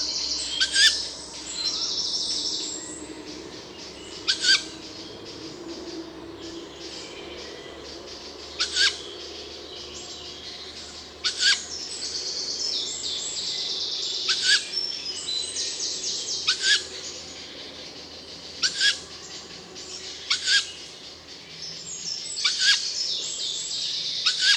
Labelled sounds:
Tawny Owl (Strix aluco)
- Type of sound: begging call